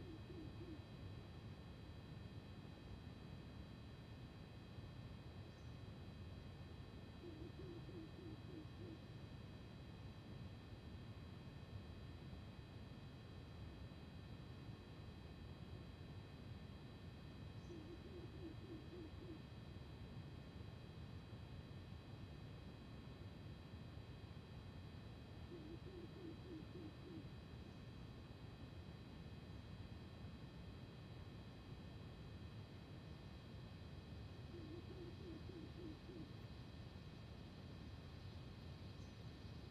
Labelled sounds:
Spectacled Imperial Pigeon (Ducula perspicillata)
- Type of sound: song